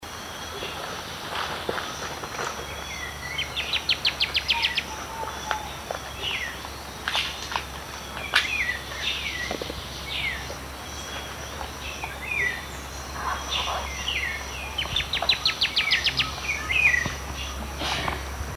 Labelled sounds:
Pacific Antwren (Myrmotherula pacifica)
- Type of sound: song
- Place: Esmeraldas: Canandé, Ecuador
- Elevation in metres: 350
- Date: 2005-10-19 06:30